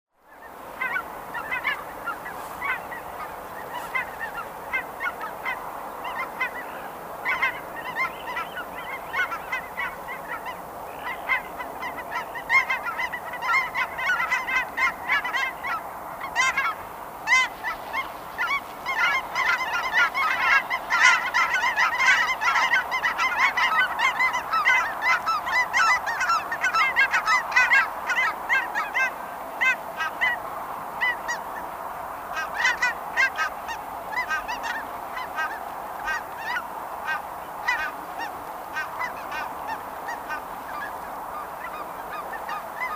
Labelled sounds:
Cackling Goose (Branta hutchinsii)
- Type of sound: flight call
- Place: Humboldt Bay National Wildlife Refuge, Humboldt Co., California, United States
- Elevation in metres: 0
- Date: 2017-01-28 15:45
- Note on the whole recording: one hundred in flight high overhead